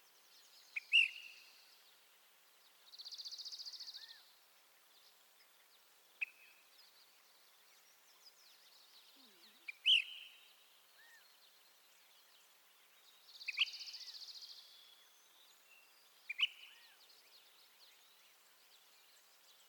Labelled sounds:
Ash-throated Flycatcher (Myiarchus cinerascens)
- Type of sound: call